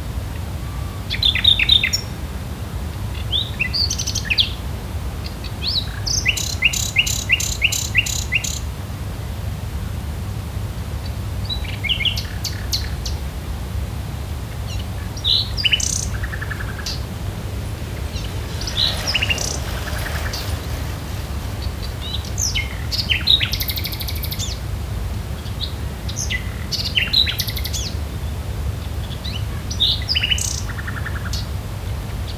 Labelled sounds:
Common Nightingale (Luscinia megarhynchos)
- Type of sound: song